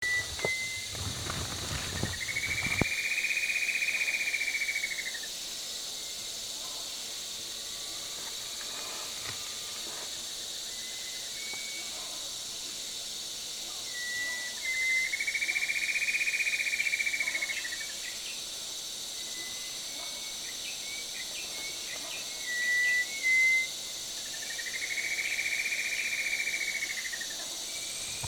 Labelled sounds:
Bornean Wren-Babbler (Ptilocichla leucogrammica)
- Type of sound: song
- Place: Borneo Rainforest Lodge, Danum Valley, Sabah, Borneo, Malaysia
- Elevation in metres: 160
- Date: 2010-03-25 11:00